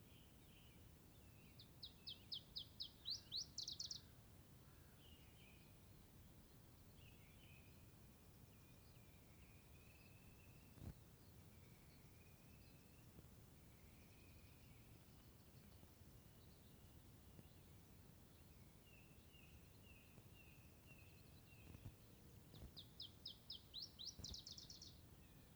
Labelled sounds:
Iberian Chiffchaff (Phylloscopus ibericus)
- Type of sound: song
- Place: Great Britain (near Newburgh), Aberdeenshire, Scotland, United Kingdom
- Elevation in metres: 10
- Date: 2019-05-20 15:00